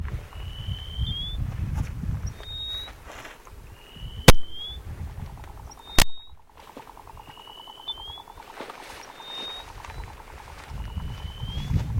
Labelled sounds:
Bar-tailed Lark (Ammomanes cinctura)
- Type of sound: song
- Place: Ksar Tanamouste, Errachidia Province, Drâa-Tafilalet, Morocco
- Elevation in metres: 700
- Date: 2017-04-06 07:00